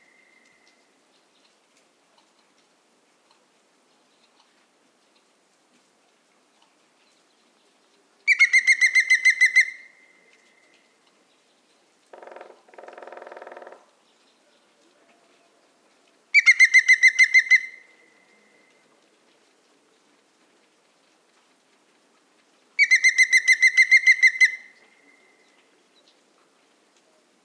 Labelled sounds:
Levaillant's Woodpecker (Picus vaillantii)
- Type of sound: song